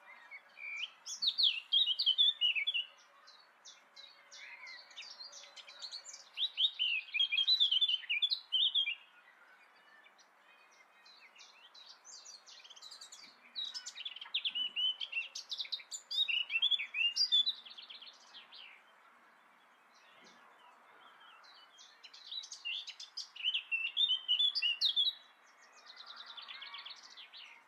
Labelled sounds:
Eurasian Blackcap (Sylvia atricapilla)
- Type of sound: song
- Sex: male
- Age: adult
- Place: Kudowa-Zdrój, Powiat kłodzki, Dolnośląskie, Poland
- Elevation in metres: 360
- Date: 2023-05-11 11:00
- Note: cementary with trees and shrubs